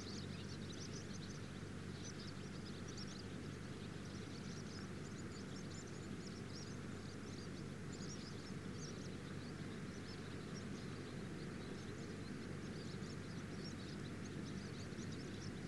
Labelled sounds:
Barn Swallow (Hirundo rustica)
- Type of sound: call